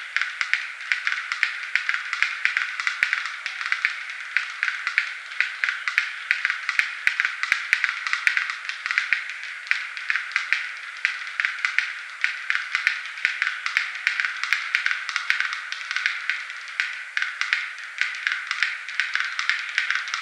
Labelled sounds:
Black-billed Capercaillie (Tetrao urogalloides)